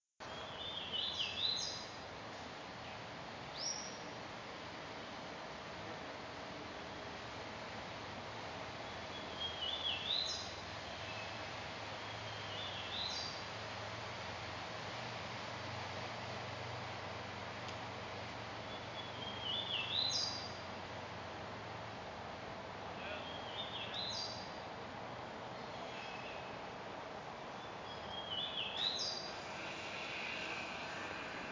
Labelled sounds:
Golden-crowned Warbler (Basileuterus culicivorus)
- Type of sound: song
- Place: Santuario Bosque de Niebla, Mexico
- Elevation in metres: 1400
- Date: 2019-06-19 07:30
- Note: Filtrado de paso alto y amplificado 5 db. Grabado con un Huawei Mate 8